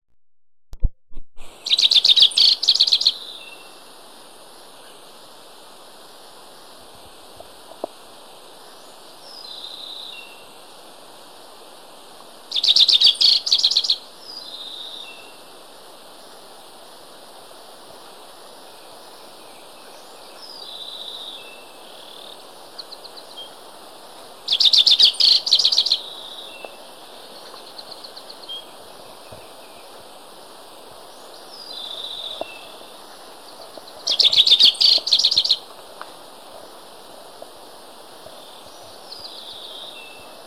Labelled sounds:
Rufous-crowned Sparrow (Aimophila ruficeps)
- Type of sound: song
- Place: Pinnacles Trail, Big Bend National Park, Brewster Co., Texas, United States
- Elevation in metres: 2200
- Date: 2002-05-07 10:30